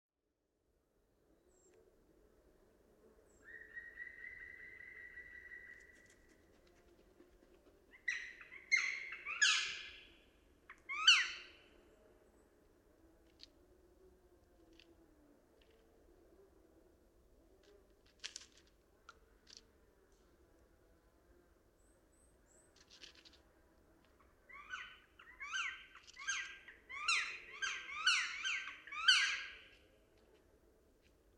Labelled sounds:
Black Woodpecker (Dryocopus martius)
- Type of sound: call
- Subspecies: martius
- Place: Ängelholm Municipality, Skåne län, Sweden
- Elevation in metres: 170
- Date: 2019-02-26 09:00
- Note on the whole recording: Distand bird calling, closer bird responding. At 0:25, distant bird moving closer, then both birds duetting